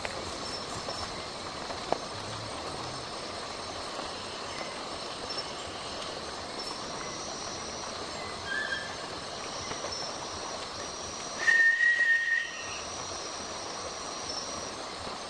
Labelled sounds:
Solomons Frogmouth (Rigidipenna inexpectata)